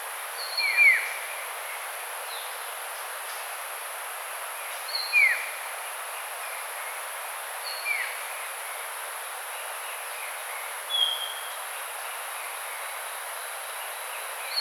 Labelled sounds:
Waller's Starling (Onychognathus walleri)
- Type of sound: song